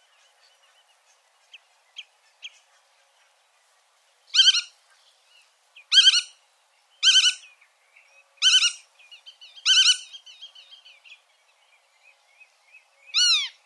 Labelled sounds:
Black-tailed Godwit (Limosa limosa)